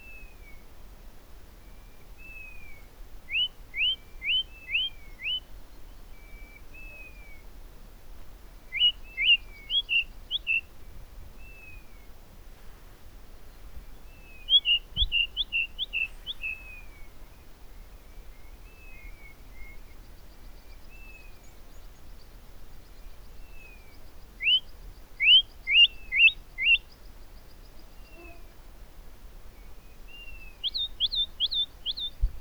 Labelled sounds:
Ring Ouzel (Turdus torquatus)
- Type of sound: song